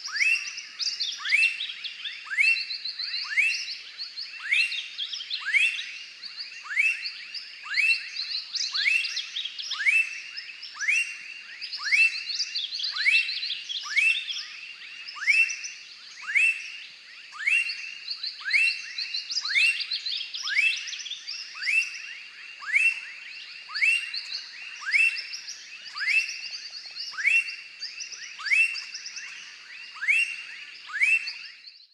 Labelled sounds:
Blue-faced Honeyeater (Entomyzon cyanotis)
- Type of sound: song